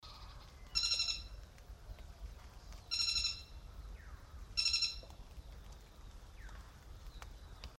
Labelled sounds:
Greater Flameback (Chrysocolaptes guttacristatus)
- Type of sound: call, song
- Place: Jankholi Chitwan, Nepal
- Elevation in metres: 200
- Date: 2017-01-19 07:02